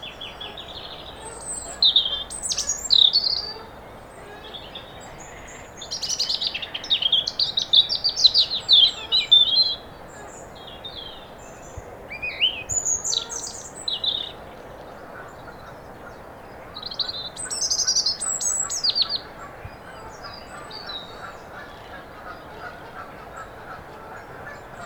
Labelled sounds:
European Robin (Erithacus rubecula)
- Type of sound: song
- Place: Great Britain (near Saint Mellons), Cardiff, Wales, United Kingdom
- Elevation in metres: 10
- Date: 2021-03-18 18:10